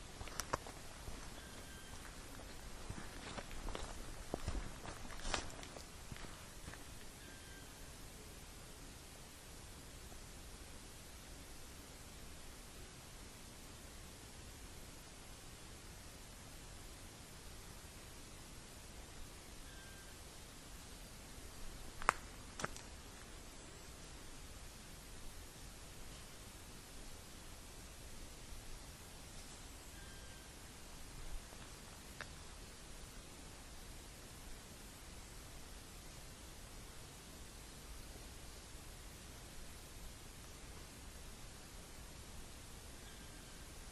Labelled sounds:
Black Woodpecker (Dryocopus martius)
- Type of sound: call